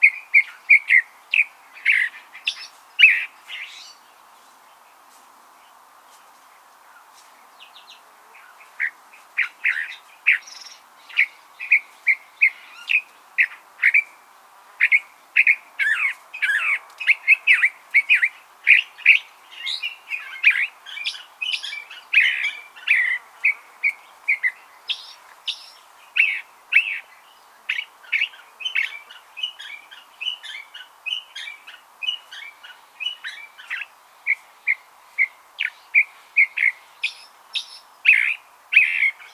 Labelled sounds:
California Thrasher (Toxostoma redivivum)
- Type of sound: song